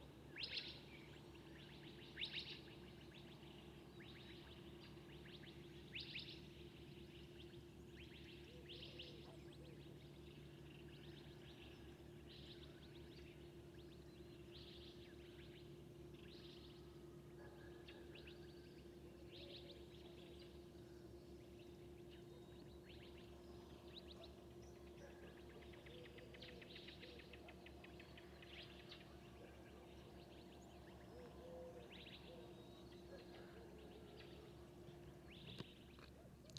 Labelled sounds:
Curve-billed Thrasher (Toxostoma curvirostre)
- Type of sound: call